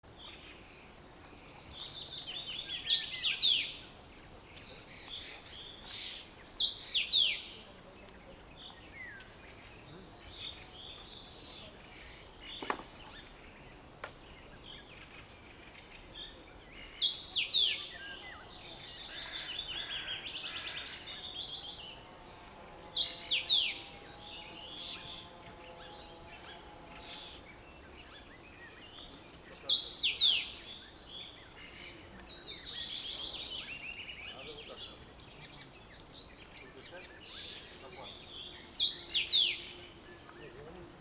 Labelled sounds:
Common Rosefinch (Carpodacus erythrinus)
- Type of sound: song
- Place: Viktoriya, gorod Cheboksary, Chuvashia, Russian Federation
- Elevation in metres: 120
- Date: 2020-06-07 10:00